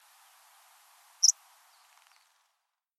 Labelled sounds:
Corn Bunting (Emberiza calandra)
- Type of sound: call
- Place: Cabras, Provincia di Oristano, Sardegna, Italy
- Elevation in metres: 0
- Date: 2017-05-14 10:30